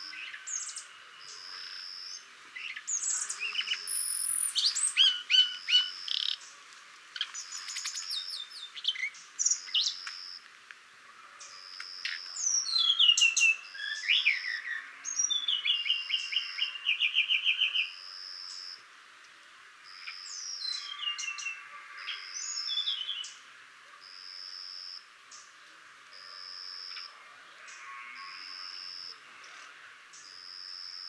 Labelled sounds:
Blue-throated Blue Flycatcher (Cyornis rubeculoides)
- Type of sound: song